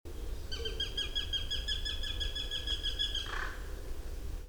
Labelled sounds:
Eurasian Sparrowhawk (Accipiter nisus)
- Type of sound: call
- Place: Knockabbey, Louth, County Louth, Ireland
- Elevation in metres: 40
- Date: 2022-07-10 12:00
- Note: Corvid call at end?